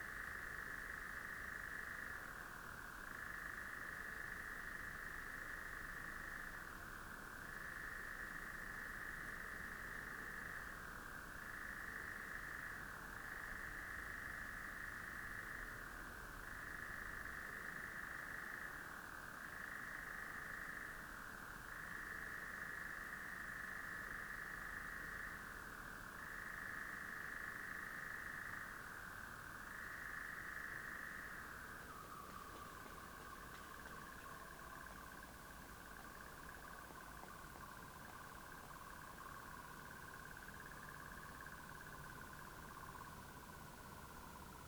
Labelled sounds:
European Nightjar (Caprimulgus europaeus)